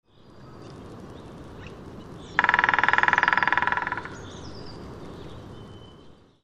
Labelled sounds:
Grey-headed Woodpecker (Picus canus)
- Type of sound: drumming
- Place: Viernheimer Heide, Germany
- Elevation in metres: 97
- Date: 2011-04-19 14:40